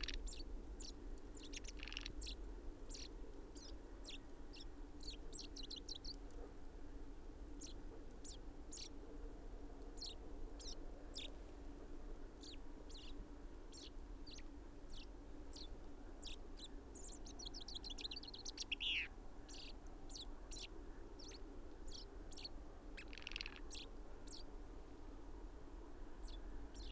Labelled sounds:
Common Chaffinch (Fringilla coelebs)